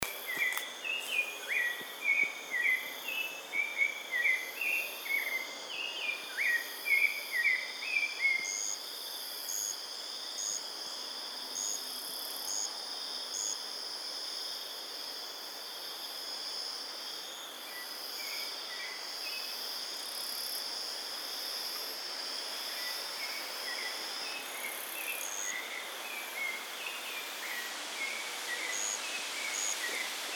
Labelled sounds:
Hauxwell's Thrush (Turdus hauxwelli)
- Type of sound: song
- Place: Jardin Botanico Santa Cruz, Bolivia
- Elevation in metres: 400
- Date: 2012-12-16 08:00